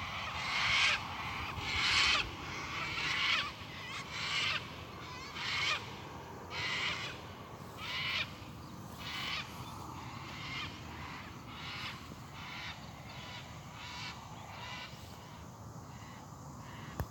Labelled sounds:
Sulphur-crested Cockatoo (Cacatua galerita)
- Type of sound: flight call